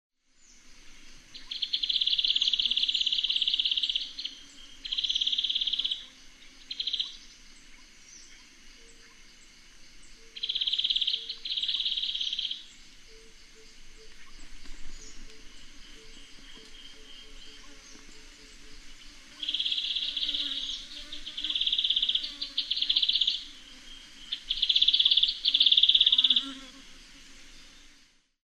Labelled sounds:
Black-capped Apalis (Apalis nigriceps)
- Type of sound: song
- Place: Atewa Range, Sagyimase, Ghana
- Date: 2022-03-11 12:30